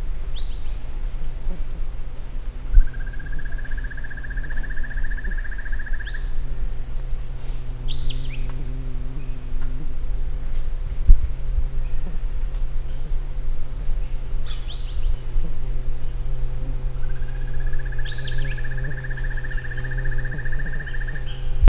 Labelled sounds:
White-necked Puffbird (Notharchus hyperrhynchus)
- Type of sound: song